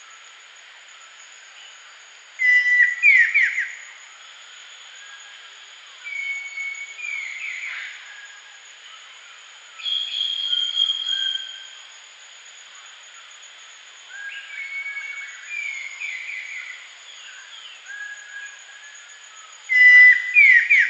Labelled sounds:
Hook-billed Kingfisher (Melidora macrorrhina)
- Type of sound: song